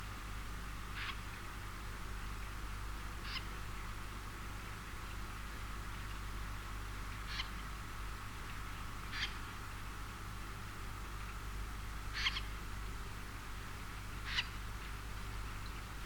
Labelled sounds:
Common Snipe (Gallinago gallinago)
- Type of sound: nocturnal flight call
- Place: Arrondissement d'Orléans (near Chécy), Loiret, Centre-Val de Loire, France
- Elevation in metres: 110
- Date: 2023-11-27 01:00